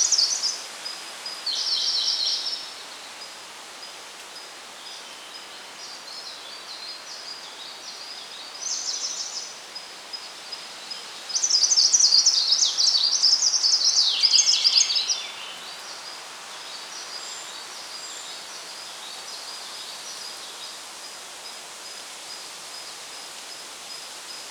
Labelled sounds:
Two-barred Warbler (Phylloscopus plumbeitarsus)
- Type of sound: song